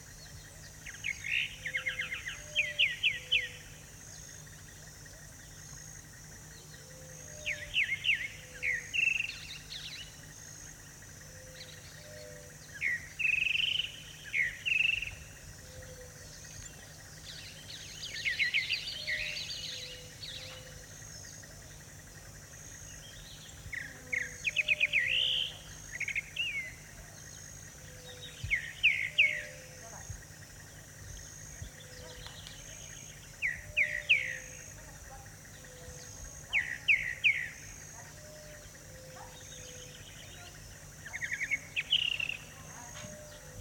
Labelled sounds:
Tropical Mockingbird (Mimus gilvus)
- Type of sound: song
- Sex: male
- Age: adult
- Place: Kourou, Arrondissement de Cayenne, French Guiana
- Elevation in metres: 10
- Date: 2022-11-15